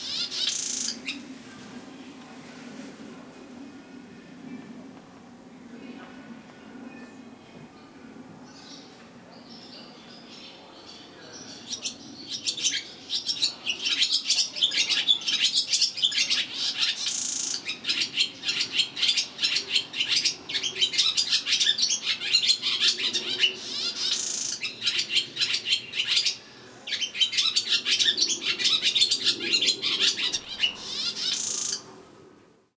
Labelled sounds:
Barn Swallow (Hirundo rustica)
- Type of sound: song